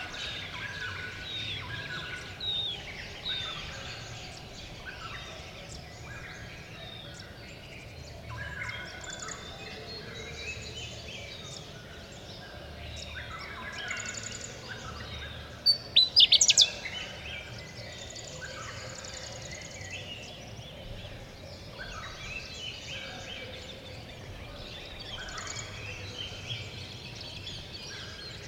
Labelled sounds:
Pale-footed Bush Warbler (Urosphena pallidipes)
- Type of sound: song